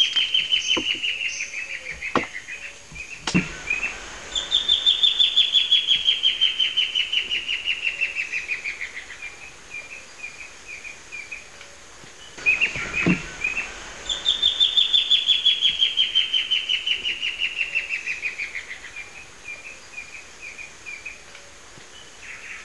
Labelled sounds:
Ash-breasted Antbird (Myrmoborus lugubris)
- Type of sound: song